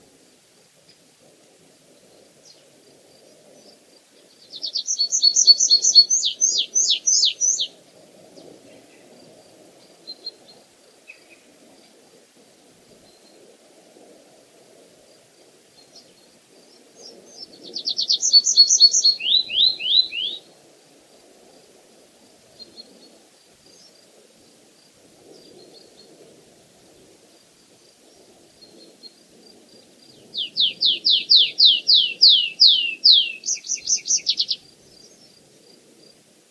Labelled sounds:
Tree Pipit (Anthus trivialis)
- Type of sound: song